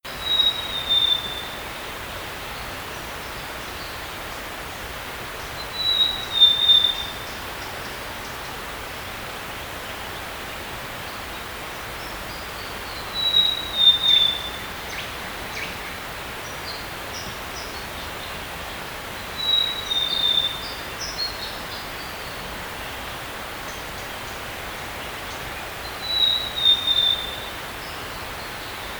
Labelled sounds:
Swynnerton's Robin (Swynnertonia swynnertoni)
- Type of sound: song
- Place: Ndundulu, Udzungwa Mts, Iringa Region, Tanzania
- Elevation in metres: 1520
- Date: 1991-07-30 07:01